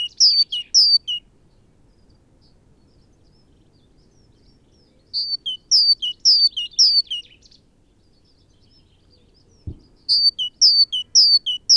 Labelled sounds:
Great Tit (Parus major)
- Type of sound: song